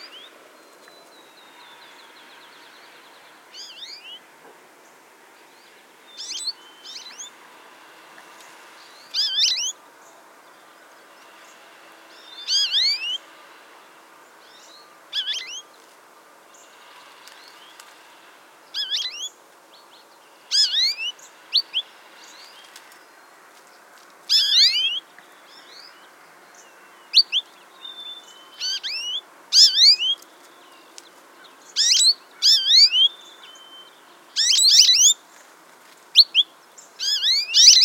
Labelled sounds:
American Goldfinch (Spinus tristis)
- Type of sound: call